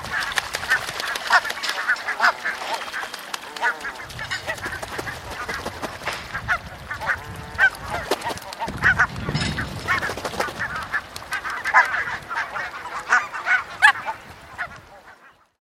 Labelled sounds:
Barnacle Goose (Branta leucopsis)
- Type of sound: call